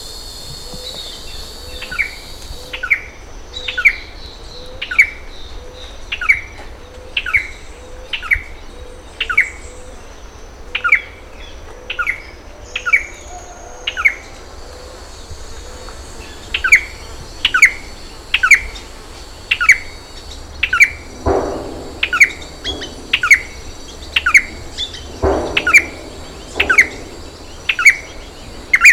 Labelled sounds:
Long-billed Wren (Cantorchilus longirostris)
- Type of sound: call
- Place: Angra dos Reis, Angra dos Reis, Rio de Janeiro, Brazil
- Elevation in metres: 20
- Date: 2016-12-20 07:30